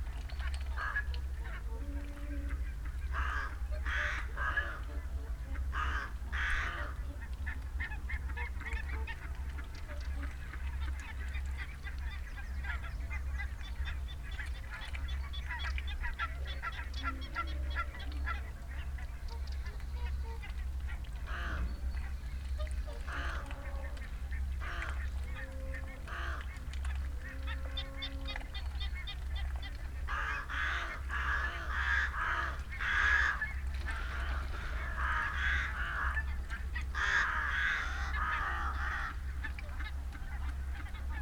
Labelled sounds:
Rook (Corvus frugilegus)